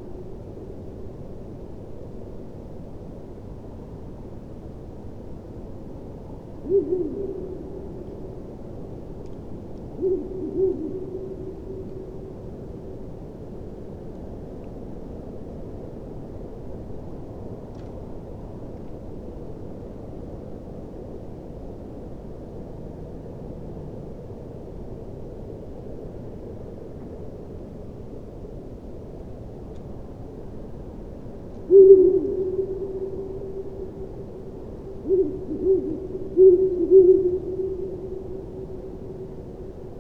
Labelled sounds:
Ural Owl (Strix uralensis)
- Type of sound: song